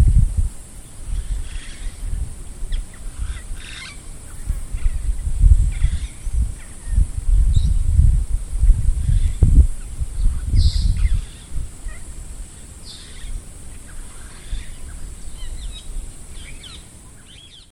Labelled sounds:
Long-tailed Glossy Starling (Lamprotornis caudatus)
- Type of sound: call